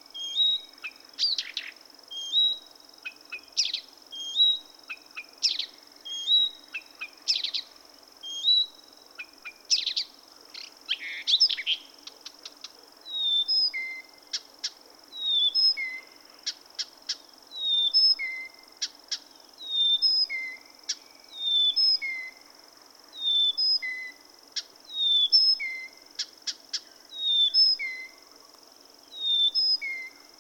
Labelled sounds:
Blyth's Reed Warbler (Acrocephalus dumetorum)